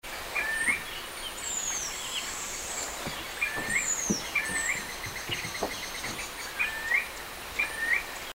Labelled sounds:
Ruddy Foliage-gleaner (Clibanornis rubiginosus)
- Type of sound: call
- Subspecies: veraepacis
- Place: Finca Las Nubes, overlook 1, Guatemala
- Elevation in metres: 1600
- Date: 2013-03-07 10:00
- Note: Bird foraging in deep forest edge habitat